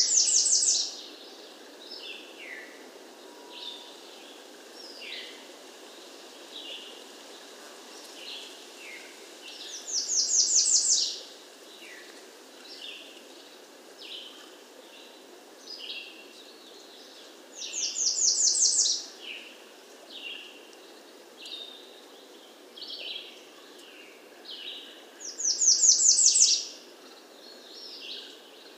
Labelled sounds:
American Redstart (Setophaga ruticilla)
- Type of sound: song